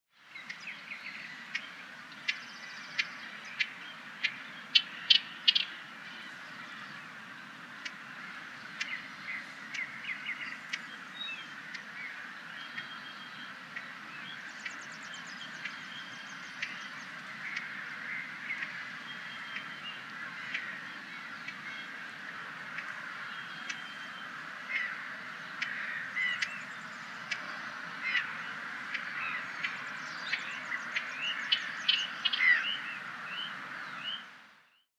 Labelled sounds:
Ticking Doradito (Pseudocolopteryx citreola)
- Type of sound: song
- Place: Desembocadura del rio Maipo, V Región, Chile
- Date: 2018-12-07 07:00